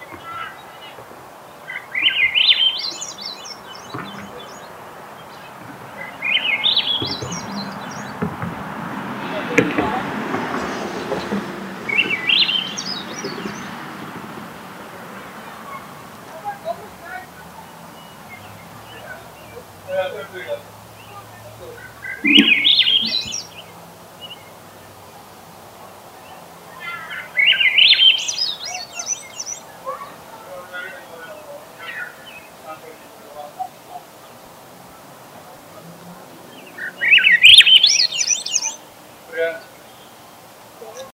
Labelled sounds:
Swainson's Thrush (Catharus ustulatus)
- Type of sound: song